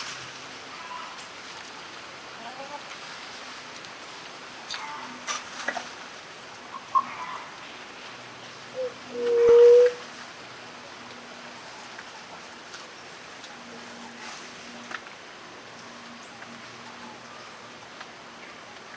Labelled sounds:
White-tipped Dove (Leptotila verreauxi)
- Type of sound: song